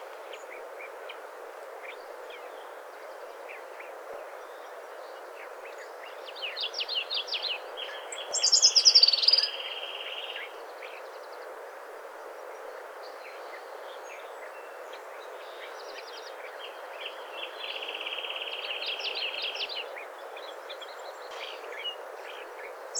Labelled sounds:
Orange-crowned Warbler (Leiothlypis celata)
- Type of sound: song